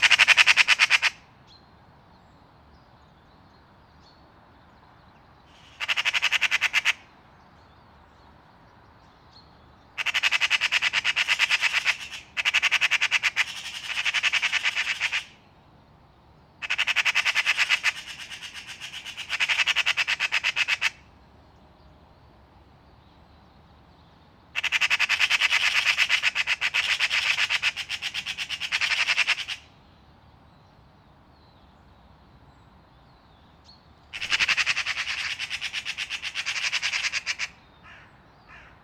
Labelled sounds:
Eurasian Magpie (Pica pica)